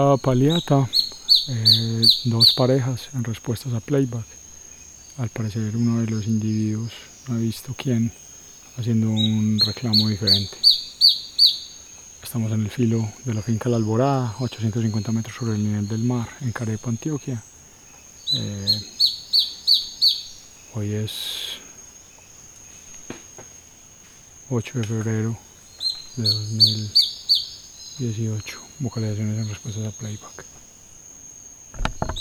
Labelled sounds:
Magdalena Antbird (Sipia palliata)
- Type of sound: song